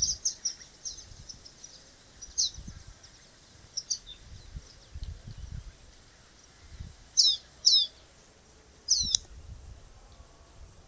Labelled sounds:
Black-rumped Waxbill (Estrilda troglodytes)